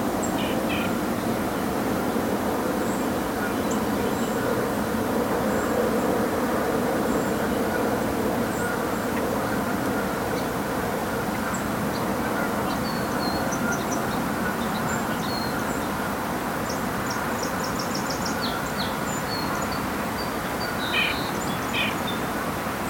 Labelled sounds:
White-breasted Nuthatch (Sitta carolinensis)